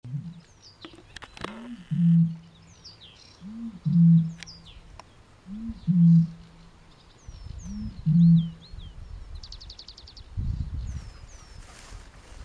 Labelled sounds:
Eurasian Bittern (Botaurus stellaris)
- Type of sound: song
- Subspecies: stellaris
- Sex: male
- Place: Toky, Pidvolochys'kyi district, Ternopil's'ka oblast, Ukraine
- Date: 2014-04-22